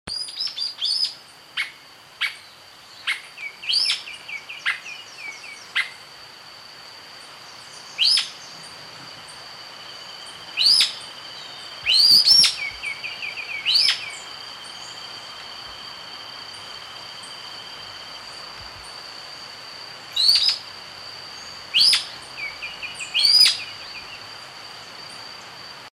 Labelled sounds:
Chestnut-capped Piha (Lipaugus weberi)
- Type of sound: call?
- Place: RNA Arrierito Antioqueño, Anorí, Antioquia, Colombia
- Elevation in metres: 1650
- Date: 2007-06-18